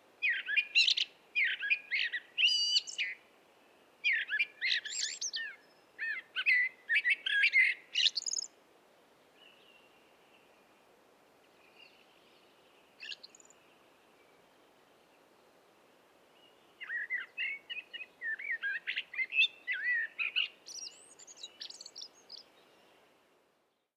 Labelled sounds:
Common Blackbird (Turdus merula)
- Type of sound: song